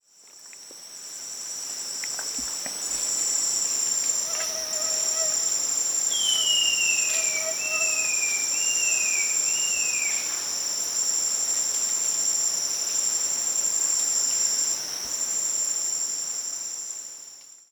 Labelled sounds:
Cinereous Mourner (Laniocera hypopyrra)
- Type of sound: call
- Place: Roura, Crique Saint-Georges, French Guiana
- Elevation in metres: 10
- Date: 2024-02-23 11:00